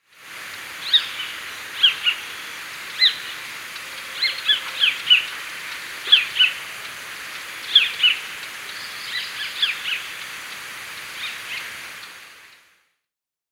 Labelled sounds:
Crested Treeswift (Hemiprocne coronata)
- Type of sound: flight call
- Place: Huai Kha Khaeng Wildlife Sanctuary, Nakhon Sawan, Thailand
- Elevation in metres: 220
- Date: 2014-12-06 16:30